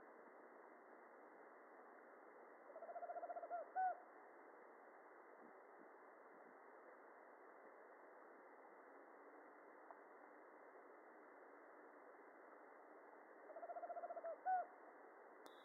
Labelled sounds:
Tropical Screech Owl (Megascops choliba)
- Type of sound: song